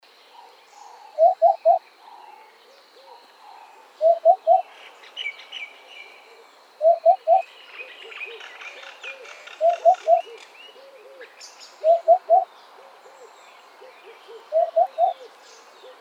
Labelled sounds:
African Hoopoe (Upupa africana)
- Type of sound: song
- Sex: male
- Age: adult
- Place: City of Johannesburg Metropolitan Municipality (near Randburg), City of Johannesburg Metropolitan Municipality, Gauteng, South Africa
- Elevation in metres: 1600
- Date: 2007-08-09 06:30